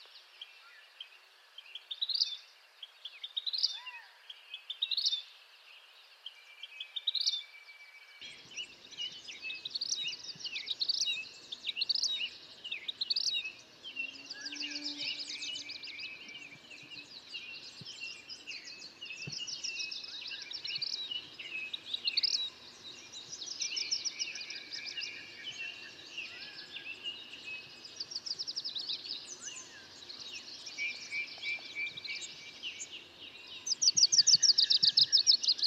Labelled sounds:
Vermilion Flycatcher (Pyrocephalus obscurus)
- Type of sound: dawn song